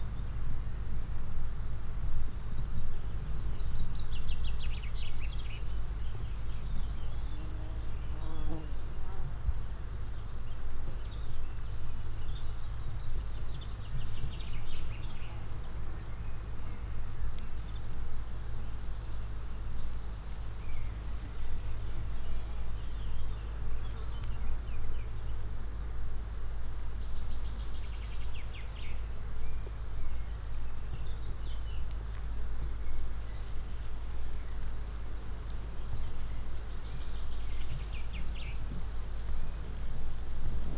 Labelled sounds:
Wood Cricket (Nemobius sylvestris)
- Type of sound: calling song
- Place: Le Breuil, Allier, Auvergne-Rhône-Alpes, France
- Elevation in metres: 360
- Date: 2023-06-25 15:00
- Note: Prise de son faite en bord de chemin. L'individu était caché sous les feuilles sèches de Charme